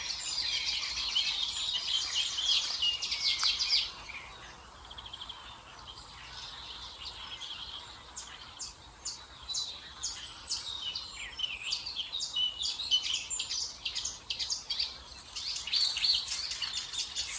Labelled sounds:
Marsh Warbler (Acrocephalus palustris)